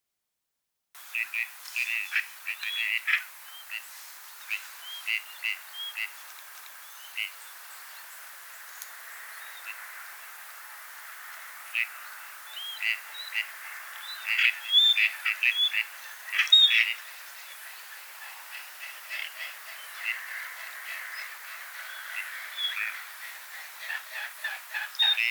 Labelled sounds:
Gadwall (Mareca strepera)
- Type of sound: call, mating whistles (grunzpfiffe)
- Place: Pitzling, Landsberg am Lech, Oberbayern, Bayern, Germany
- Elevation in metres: 600
- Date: 2021-09-12 07:57